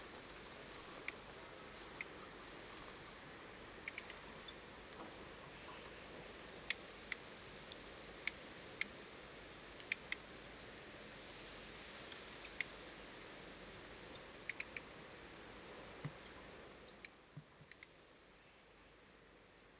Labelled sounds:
Daurian Redstart (Phoenicurus auroreus)
- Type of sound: call
- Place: Ulaanbaatar, Khan-Uul, Ulaanbaatar, Mongolia
- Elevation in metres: 1300
- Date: 2022-09-10 12:00